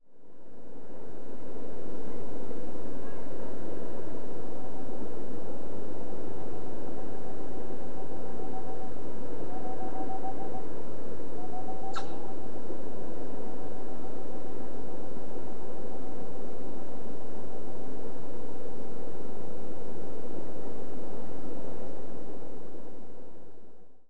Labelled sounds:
Boreal Owl (Aegolius funereus)
- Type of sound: nocturnal flight call
- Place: Landsort, Nynäshamn Municipality, Stockholms län, Sweden
- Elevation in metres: 10
- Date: 2023-10-05 23:00